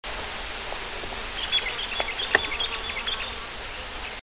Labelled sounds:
D'Orbigny's Chat-Tyrant (Ochthoeca oenanthoides)
- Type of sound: call
- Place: Potosí: Parinolqui Pampa, Bolivia
- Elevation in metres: 3100
- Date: 1995-04-08